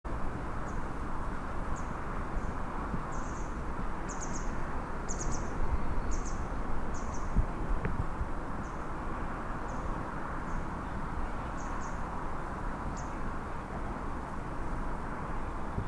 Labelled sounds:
Grey Wagtail (Motacilla cinerea)
- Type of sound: flight call
- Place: parque del alamillo, sevilla, andalucía, Spain
- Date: 2014-11-10